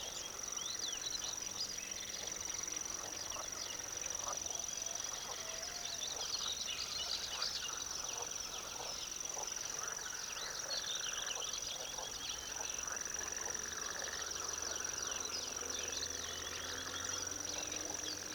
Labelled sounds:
Common Grasshopper Warbler (Locustella naevia)
- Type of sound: song